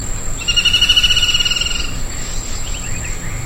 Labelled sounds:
Rufous Woodpecker (Micropternus brachyurus)
- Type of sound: call
- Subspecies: nagamichii
- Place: Guangdong province, Nan Kun Shan, China
- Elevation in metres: 550
- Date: 2011-07-03